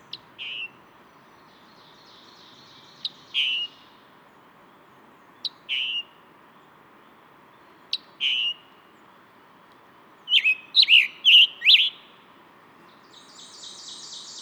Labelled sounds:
Scarlet Tanager (Piranga olivacea)